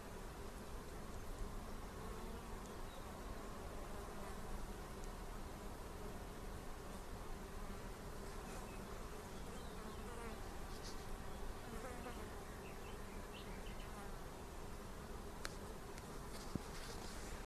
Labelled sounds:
Garden Warbler (Sylvia borin)
- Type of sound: song